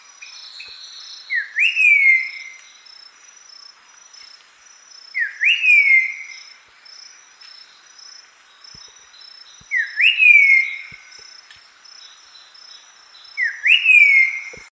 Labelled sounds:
Slate-colored Grosbeak (Saltator grossus)
- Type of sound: song